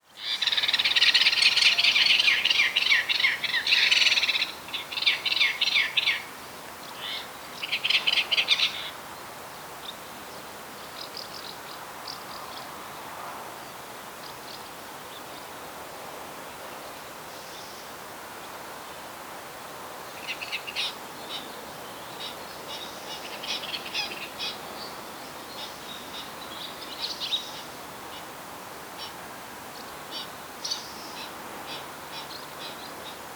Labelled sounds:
Great Spotted Cuckoo (Clamator glandarius)
- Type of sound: call
- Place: Lagoa da Aldeia Nova, Vila Real de Santo António, Faro, Portugal
- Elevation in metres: 0
- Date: 2022-04-01 09:18